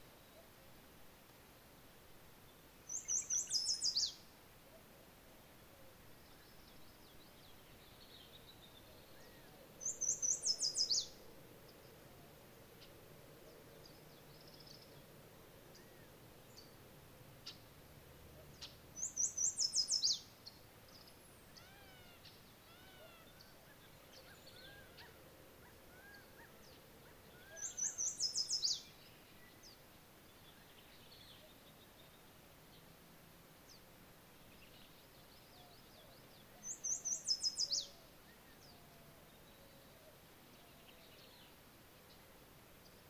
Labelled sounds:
American Yellow Warbler (Setophaga aestiva)
- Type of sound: song
- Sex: male
- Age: adult
- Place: Crane Roost, Cibola National Wildlife Refuge, La Paz County, Arizona, United States
- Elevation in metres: 70
- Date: 2020-05-05 07:00
- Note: Singing from a willow in a side canal, moving around and coming back to same tree